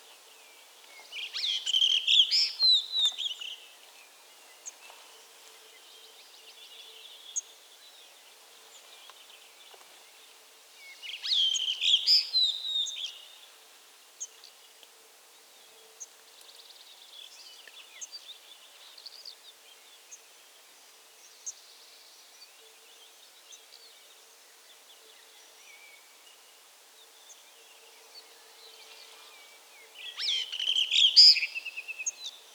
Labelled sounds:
Blue Rock Thrush (Monticola solitarius)
- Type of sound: song
- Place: Sierra de Cádiz (near Grazalema), Cádiz, Andalucía, Spain
- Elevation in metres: 750
- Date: 2018-05-26 13:00